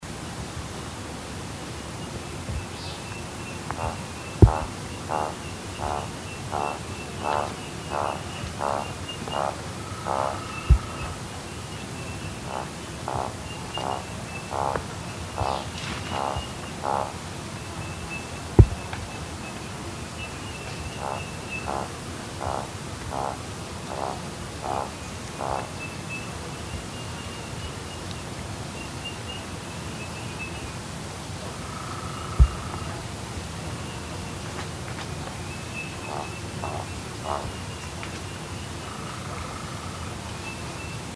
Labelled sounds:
White-throated Toucanet (Aulacorhynchus albivitta)
- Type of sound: song
- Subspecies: lautus
- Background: Elaenia frantzii (call), Piculus rubiginosus (drum), Myiotheretes pernix (call)
- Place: Magdalena: San Lorenzo ridge, Sierra Nevada de Santa Marta, Colombia
- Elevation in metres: 2580
- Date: 2007-02-03 09:35
- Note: Humid forest. Krabbe (2008) cut 4. Tape reference: A 403-411